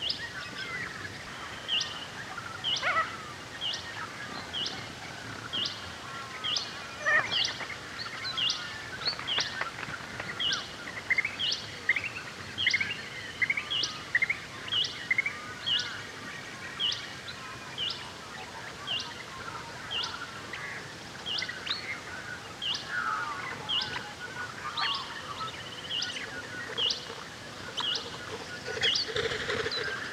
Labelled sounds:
Mulga Parrot (Psephotellus varius)
- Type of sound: call